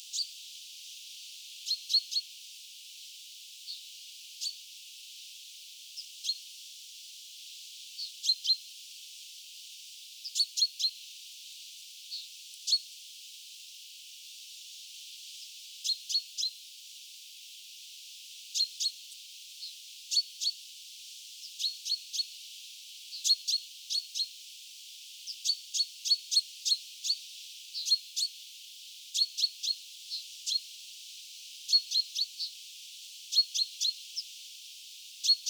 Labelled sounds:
Common Chaffinch (Fringilla coelebs)
- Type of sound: call
- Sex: male
- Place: Gedser Odde, Gedser Point, most southern point of Scandinavia, Denmark
- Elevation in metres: 8
- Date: 2019-03-02 08:02
- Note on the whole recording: Volume increase and aggressive high pass filter applied using Audacity